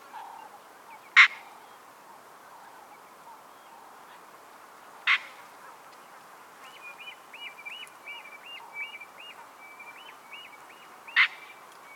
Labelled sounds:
Southern Black Korhaan (Afrotis afra)